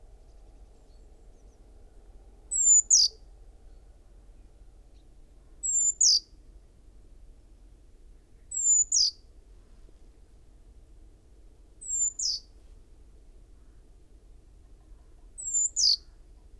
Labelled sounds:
Great Tit (Parus major)
- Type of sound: call, song
- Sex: male
- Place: Ryedale (near West Lutton), North Yorkshire, England, United Kingdom
- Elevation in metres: 100
- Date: 2015-01-18 08:27
- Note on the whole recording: Great tit call and song ... not filtered ... parabolic